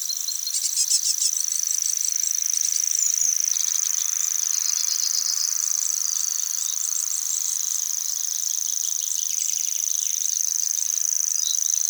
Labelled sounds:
Common Grasshopper Warbler (Locustella naevia)
- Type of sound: song
- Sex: male
- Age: adult
- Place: Oberes Moos, near gravel pit Thaining, Landsberg/Lech, Upper Bavaria, Bavaria, Germany
- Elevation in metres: 700
- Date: 2023-06-21 06:45
- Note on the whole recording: hidden in high dry fallen swamp meadow. Whole recording. HPF